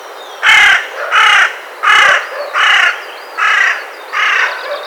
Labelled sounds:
Carrion Crow (Corvus corone)
- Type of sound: call
- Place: Rechka Mishiha village at Baikal Ringing Station, Tankhoy, Irkutsk, Russian Federation
- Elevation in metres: 461
- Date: 2018-05-30 04:17